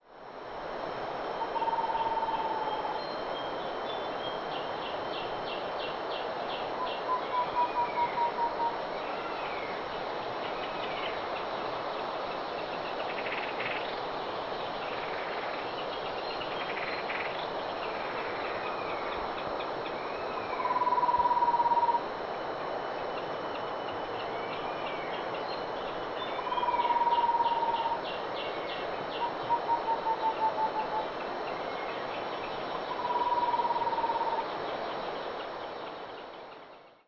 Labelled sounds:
Grey-hooded Babbler (Cyanoderma bicolor)
- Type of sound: song, fast and slow songs
- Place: Sarawak; Sri Aman Division, Batang Ai National Park, Lubang Baya field station, Malaysia
- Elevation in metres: 150
- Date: 2017-10-04 10:30